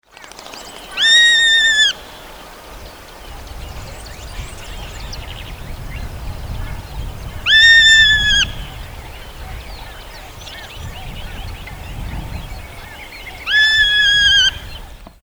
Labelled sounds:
Eastern Chanting Goshawk (Melierax poliopterus)
- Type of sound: call
- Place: Dida Tuyura, Yabello Wildlife Sanctuary, Ethiopia
- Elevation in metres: 1500
- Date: 2013-06-12 09:00
- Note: Whinnying call during flight, bird was also seen mobbing a juvenile Gymnogene (African Harrier-Hawk) during recording